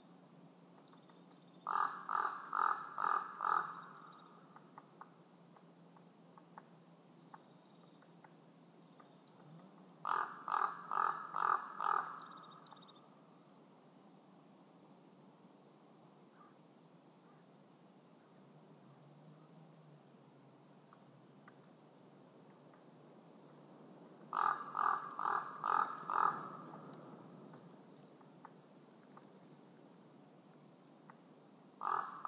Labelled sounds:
Northern Raven (Corvus corax)
- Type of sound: call